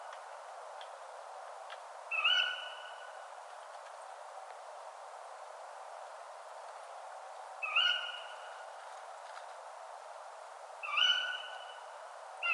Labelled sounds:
Tawny Owl (Strix aluco)
- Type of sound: call